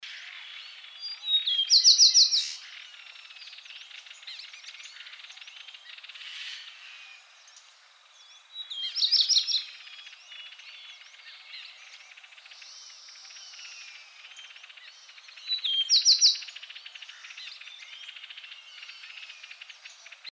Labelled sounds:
Grey Bush Chat (Saxicola ferreus)
- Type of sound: song
- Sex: male
- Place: east of Ho Tuyen Lam Lake, Dalat Plateau, Lam Ha District, Lâm Đồng, Vietnam
- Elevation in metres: 1500
- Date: 2014-03-09 07:11
- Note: Same bird as XC201059